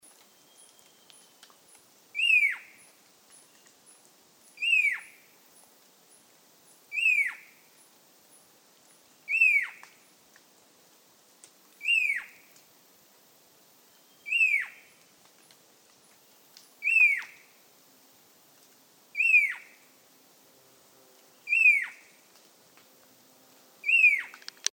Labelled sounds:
Ocellated Tapaculo (Acropternis orthonyx)
- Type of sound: call
- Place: Cerro Gabinete, Colombia
- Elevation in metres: 2500
- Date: 2021-10-22 08:30